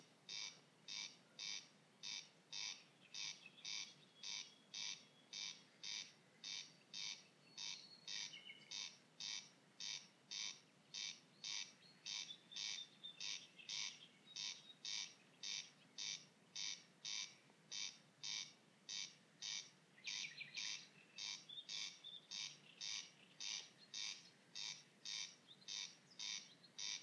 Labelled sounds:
Corn Crake (Crex crex)
- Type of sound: song
- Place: Oder-Spree (near Storkow (Mark)), Brandenburg, Germany
- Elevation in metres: 40
- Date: 2021-06-01 03:26